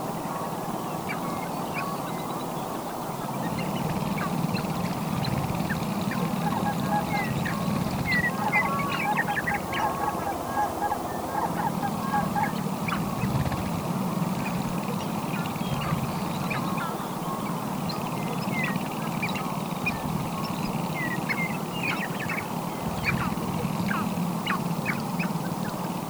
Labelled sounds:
Sharp-tailed Grouse (Tympanuchus phasianellus)
- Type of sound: display at lek